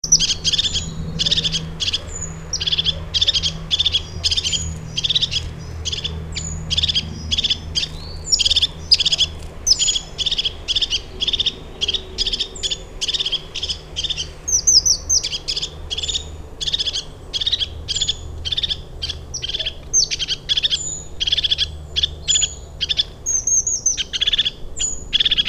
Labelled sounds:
European Crested Tit (Lophophanes cristatus)
- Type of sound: alarm call
- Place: Edolo, Brescia, Lombardia, Italy
- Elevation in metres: 1600
- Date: 2015-05-24 14:00